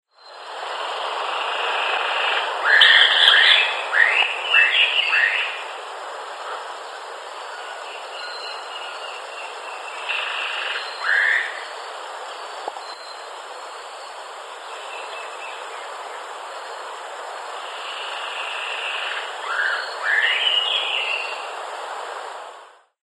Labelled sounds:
Cryptic Treehunter (Cichlocolaptes mazarbarnetti)
- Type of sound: song
- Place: Murici, Alagoas, Brazil
- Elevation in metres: 110
- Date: 2000-11-30 08:00